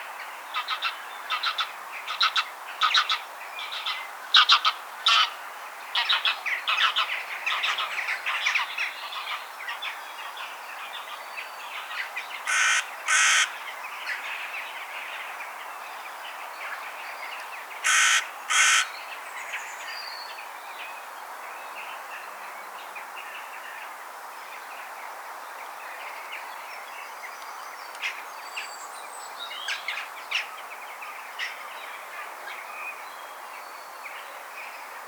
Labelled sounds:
Carrion Crow (Corvus corone)
- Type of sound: call